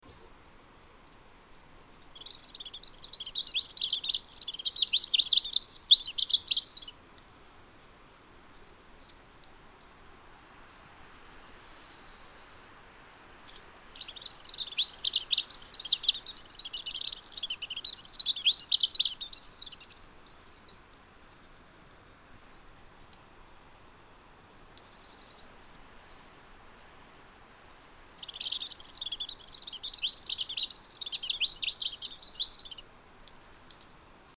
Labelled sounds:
Citrine Warbler (Myiothlypis luteoviridis)
- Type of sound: song
- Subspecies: striaticeps
- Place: Carrizales, Abra Malaga Area, Cusco, Peru
- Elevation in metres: 3500
- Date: 2011-03-24 08:30